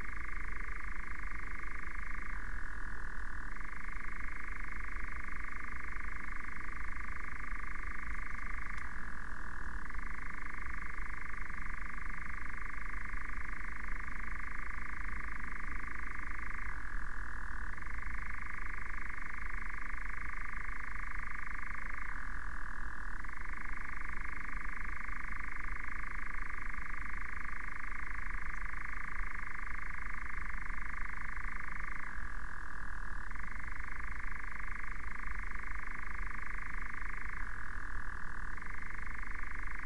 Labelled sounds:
European Nightjar (Caprimulgus europaeus)
- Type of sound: song